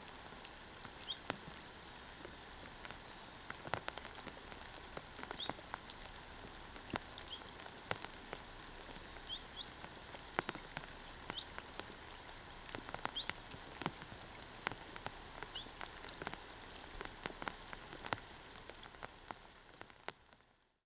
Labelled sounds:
Willow Warbler (Phylloscopus trochilus)
- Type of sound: call